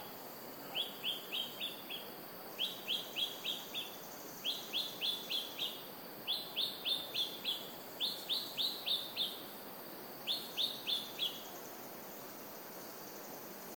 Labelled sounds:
Philippine Hawk-Cuckoo (Hierococcyx pectoralis)
- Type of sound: song
- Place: Mt Apo, above Kidapawan City, Cotabato, Region XII, Philippines
- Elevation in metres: 1300
- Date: 2012-03-24 09:00